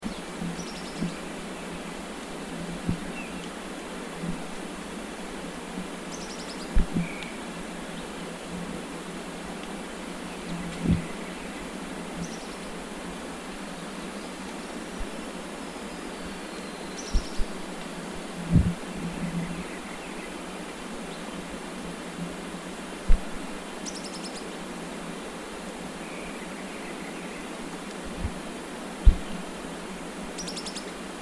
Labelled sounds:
Bay-ringed Tyrannulet (Phylloscartes sylviolus)
- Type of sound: call
- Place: Monte Alegre, Telêmaco Borba, Paraná, Brazil
- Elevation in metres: 850
- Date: 2011-07-26 07:00
- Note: FNJV 29616 - Casa da Floresta